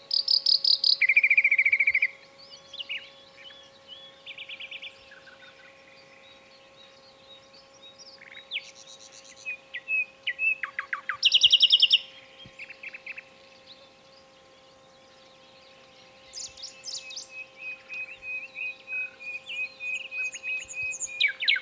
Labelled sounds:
Common Nightingale (Luscinia megarhynchos)
- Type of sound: song